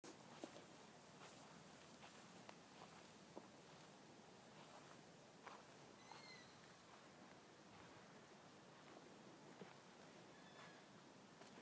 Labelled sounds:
Long-eared Owl (Asio otus)
- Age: juvenile
- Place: North Rhine-Westphalia (near Haltern am See), Münster, Nordrhein-Westfalen, Germany
- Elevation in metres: 40
- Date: 2017-07-01 23:30